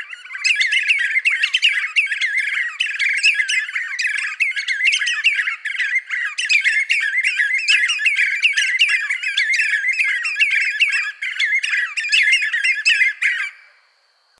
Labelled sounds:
Black-fronted Nunbird (Monasa nigrifrons)
- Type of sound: song